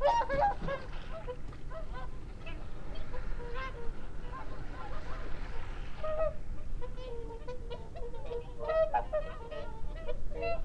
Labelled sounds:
Whooper Swan (Cygnus cygnus)